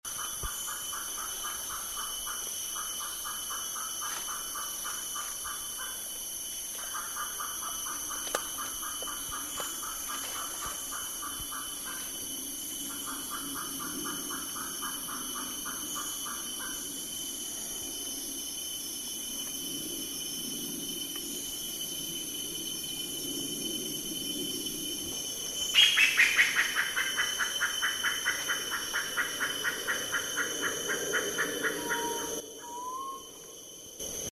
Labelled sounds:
Malayan Peacock-Pheasant (Polyplectron malacense)
- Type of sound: call
- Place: Taman Negara, Pahang, Malaysia
- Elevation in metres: 100
- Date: 2010-03-16 11:00
- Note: the whistled call at the very end is from a tape being played by someone else